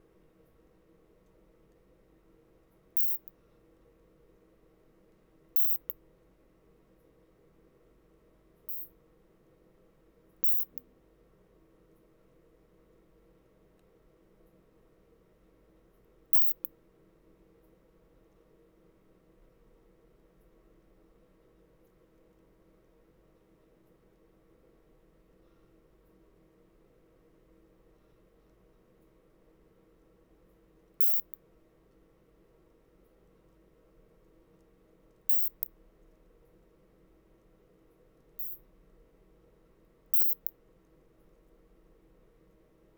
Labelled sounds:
Blunt Plump Bush-cricket (Isophya obtusa)
- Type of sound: calling song
- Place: C Stara Planina Mts, N slope of Ravnets ridge, Bulgaria
- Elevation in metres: 1600
- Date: 2009-07-18 19:10